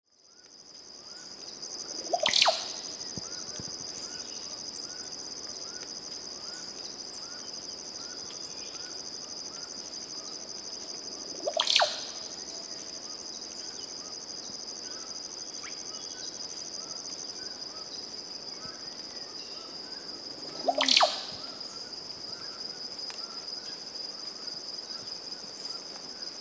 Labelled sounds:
Russet-backed Oropendola (Psarocolius angustifrons)
- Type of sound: song
- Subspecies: alfredi
- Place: ACP Amuicha Entza, Zamora, Zamora Chinchipe, Ecuador
- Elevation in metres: 1700
- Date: 2013-12-21 09:30